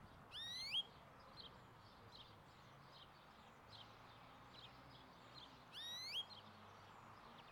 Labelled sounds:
European Greenfinch (Chloris chloris)
- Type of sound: alarm call
- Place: Arruda dos Vinhos, Arruda dos Vinhos, Lisboa, Portugal
- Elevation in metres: 130
- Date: 2017-06-22 18:00